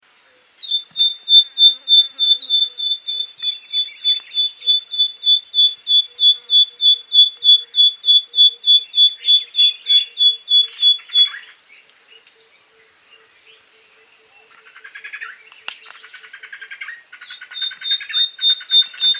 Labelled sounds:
Red-cheeked Wattle-eye (Platysteira blissetti)
- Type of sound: song
- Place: Kakum NP (Akwaaba), Ghana
- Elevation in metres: 120
- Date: 2016-04-07